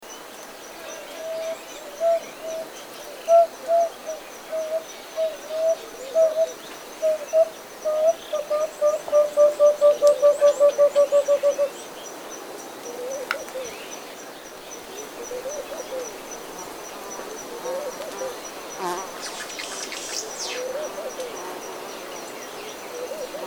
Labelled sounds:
Emerald-spotted Wood Dove (Turtur chalcospilos)
- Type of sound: song
- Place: Liwonde Safari Camp, Machinga, Southern Region, Malawi
- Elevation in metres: 480
- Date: 2015-12-05 13:05
- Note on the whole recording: ID based on the decreasing frequency during latter part of song [...but whether this is really diagnostic is not clear to me]